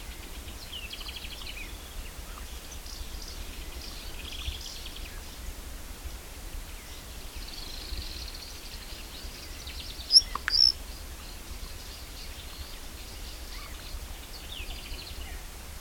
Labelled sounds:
White-winged Black Tyrant (Knipolegus aterrimus)